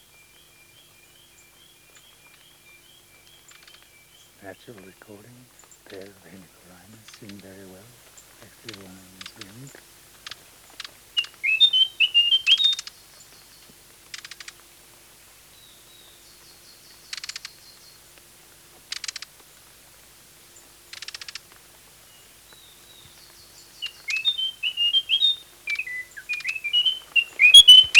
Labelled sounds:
Munchique Wood Wren (Henicorhina negreti)